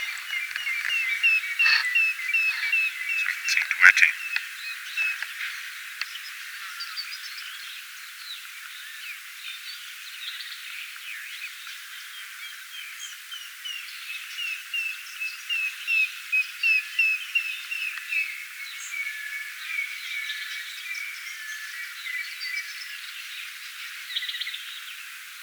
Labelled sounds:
African Grey Hornbill (Lophoceros nasutus)
- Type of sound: duet, song
- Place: Lake Naivasha, Nakuru County, Kenya
- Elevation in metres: 1900
- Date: 2022-04-12 12:00
- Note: Originally a mystery recording: I recorded this characteristic but unknown bird sound at Sanctuary Farm near the shore of Lake Naivasha, Kenya, in an open Acacia woodland. Apparently - at least for the first strophe given - this is a duett of two birds, maybe only one bird at the second strophe in the recording